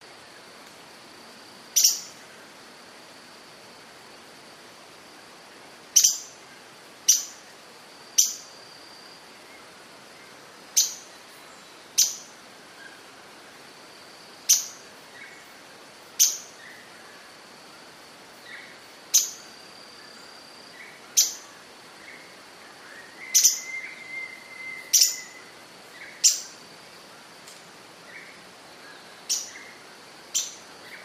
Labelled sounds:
Rufous-breasted Leaftosser (Sclerurus scansor)
- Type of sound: call
- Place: Salvador do Sul, Rio Grande do Sul, Brazil
- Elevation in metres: 500
- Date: 2013-03-27 17:00